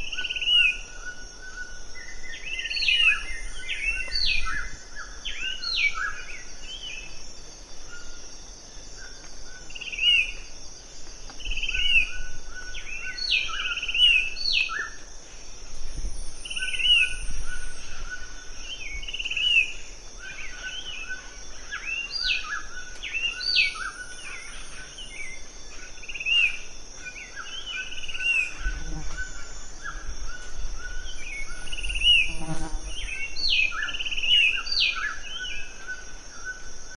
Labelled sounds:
Spot-winged Antshrike (Pygiptila stellaris)
- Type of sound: song